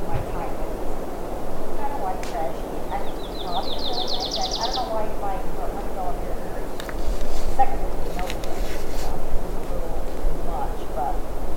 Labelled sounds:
Grace's Warbler (Setophaga graciae)
- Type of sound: song